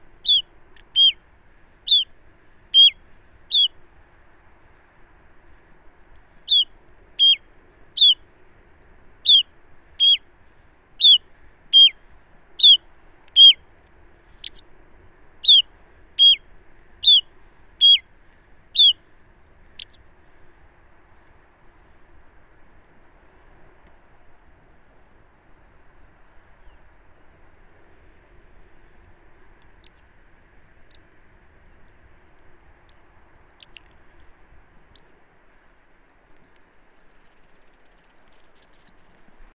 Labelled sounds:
Yellow-bridled Finch (Melanodera xanthogramma)